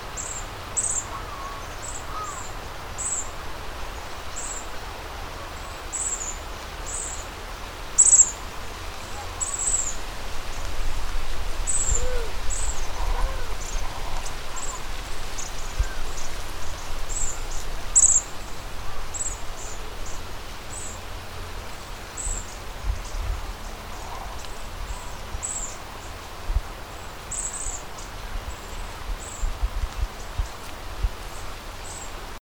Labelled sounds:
American Bushtit (Psaltriparus minimus)
- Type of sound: call